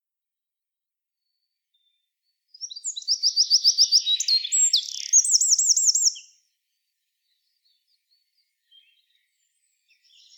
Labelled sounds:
Eurasian Wren (Troglodytes troglodytes)
- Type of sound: song
- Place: Neuve-Église, Bas-Rhin, Alsace, France
- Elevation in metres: 600
- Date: 2016-05-06 11:33